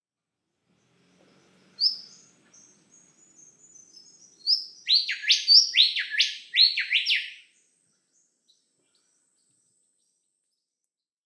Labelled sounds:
Australian Golden Whistler (Pachycephala pectoralis)
- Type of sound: call, song
- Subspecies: pectoralis
- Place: Tully Falls National Park, Queensland, Australia
- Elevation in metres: 850
- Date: 2017-01-23 07:30